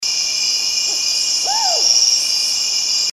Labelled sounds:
Black-banded Owl (Strix huhula)
- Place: Amazonia Lodge, Alto Madre de Dios, Peru
- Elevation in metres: 500
- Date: 2008-08-04 20:00
- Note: contact call ?